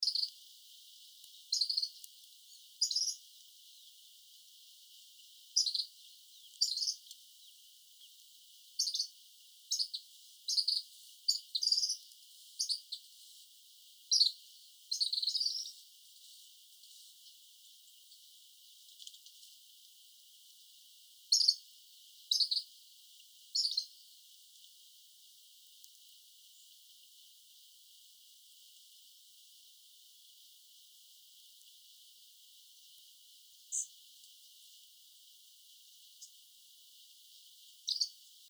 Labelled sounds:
Tropical Kingbird (Tyrannus melancholicus)
- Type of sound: call
- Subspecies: satrapa
- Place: United States San Bernardino National Wildlife Refuge, Cochise County, Arizona, United States
- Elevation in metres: 1100
- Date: 2012-08-29 09:27